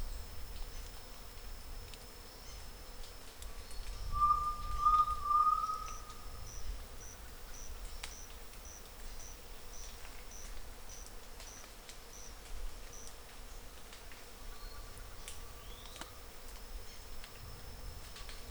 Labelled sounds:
Undulated Tinamou (Crypturellus undulatus)
- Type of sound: song